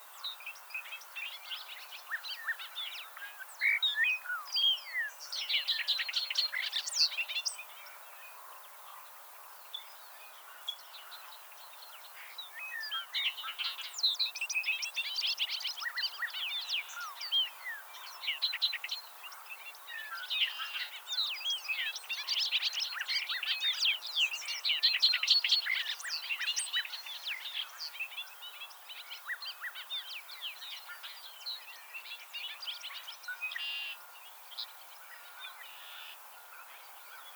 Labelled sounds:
Bobolink (Dolichonyx oryzivorus)
- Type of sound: song